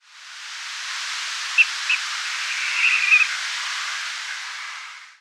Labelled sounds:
Water Rail (Rallus aquaticus)
- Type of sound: flight call
- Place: Montelupo Albese, Provincia di Cuneo, Piemonte, Italy
- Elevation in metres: 600
- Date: 2019-04-06 00:22